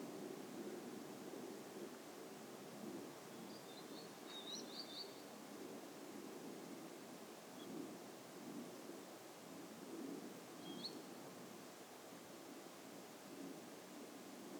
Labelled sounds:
Green Sandpiper (Tringa ochropus)
- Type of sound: call, flight call, nocturnal flight call
- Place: Wijk bij Duurstede, Utrecht, Netherlands
- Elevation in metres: 4
- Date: 2020-08-19 01:20